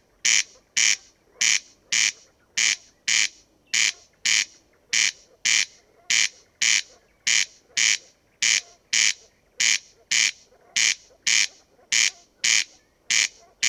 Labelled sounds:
Corn Crake (Crex crex)
- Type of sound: song